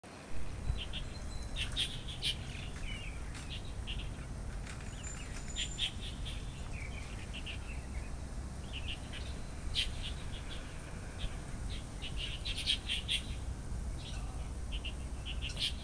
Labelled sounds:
Light-vented Bulbul (Pycnonotus sinensis)
- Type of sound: call
- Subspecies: sinensis
- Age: adult
- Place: Shanghai, Shang Hai Shi, China
- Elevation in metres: 0
- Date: 2022-03-23 12:13